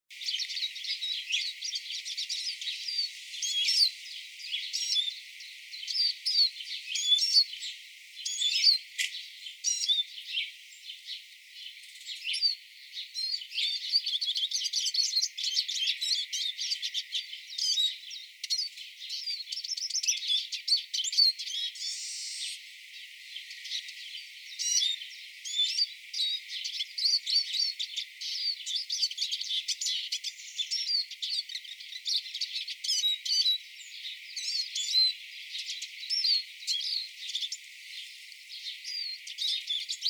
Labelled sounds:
Eurasian Siskin (Spinus spinus)
- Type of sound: song
- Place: Gedser, Danmarksgade, Denmark
- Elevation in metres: 8
- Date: 2017-04-18 06:29
- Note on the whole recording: Audition trim function used to cut away low frequency noise (wind), also cleaned a bit of mic handling noise in Audition. In background also tree and or house sparrow